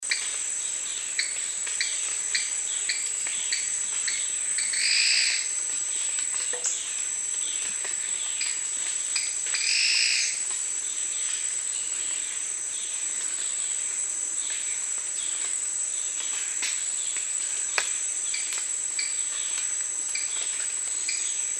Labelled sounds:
Helmeted Pygmy Tyrant (Lophotriccus galeatus)
- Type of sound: call, song
- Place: Cristalino Jungle Lodge, MT, Brazil
- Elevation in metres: 250
- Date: 2003-04-05 11:29
- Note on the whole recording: Terra firme forest - different individual from that recorded in XC97585 and XC284961